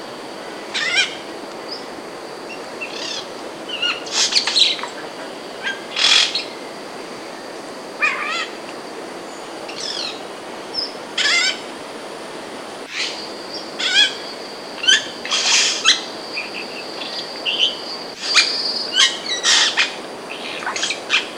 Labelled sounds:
Yellow-rumped Cacique (Cacicus cela)
- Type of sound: call